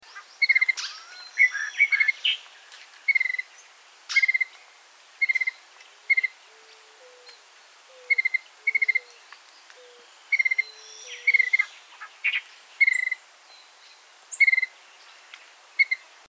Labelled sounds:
Tumbes Tyrant (Tumbezia salvini)
- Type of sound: call
- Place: Quebrada Frejolillo, Lambayeque, Peru
- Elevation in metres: 600
- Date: 2010-01-10 11:00